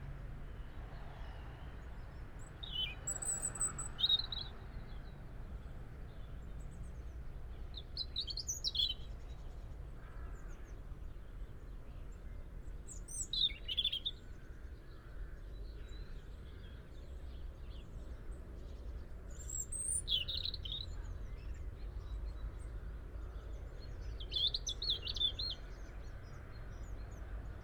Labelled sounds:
European Robin (Erithacus rubecula)
- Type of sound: song
- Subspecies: melophilus
- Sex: male
- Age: adult
- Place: Ryedale District (near Helperthorpe), North Yorkshire, England, United Kingdom
- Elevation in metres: 80
- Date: 2020-01-15 08:24